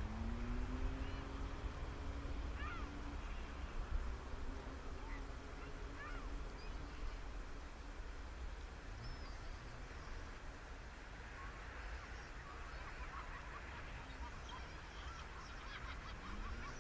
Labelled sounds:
Caspian Gull (Larus cachinnans)